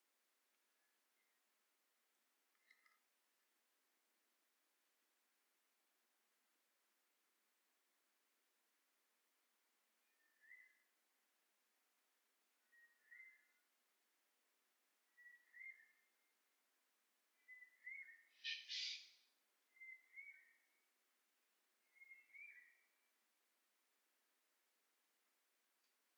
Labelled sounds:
Golden Pheasant (Chrysolophus pictus)
- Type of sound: call